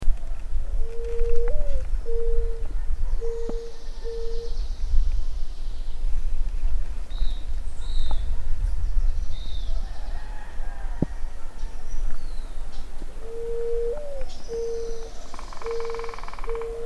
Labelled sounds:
Zenaida Dove (Zenaida aurita)
- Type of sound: song
- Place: Guánica State Forest, Guánica, Puerto Rico
- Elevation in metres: 190
- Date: 2014-03-08 07:55
- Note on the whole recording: Primary 5-syllable song. 2nd bird starts vocalizing near the end. Signal amplified several dB. Habitat is dry tropical forest